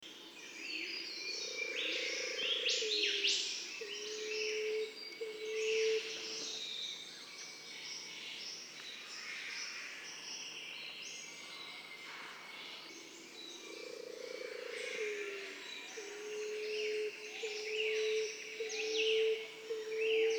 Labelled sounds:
Pacific Emerald Dove (Chalcophaps longirostris)
- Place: Australia Lake Eacham, Atherton Tableland Qld, Australia
- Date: 2011-12-26 06:40